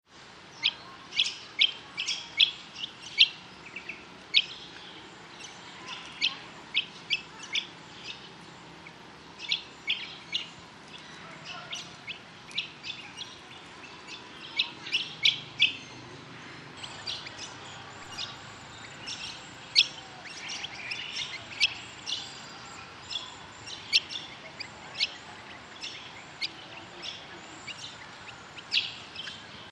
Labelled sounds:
Indonesian Honeyeater (Lichmera limbata)
- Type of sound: call
- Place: Bali Botanical Gardens, Bali, Indonesia
- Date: 2009-07-10
- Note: begging juvenil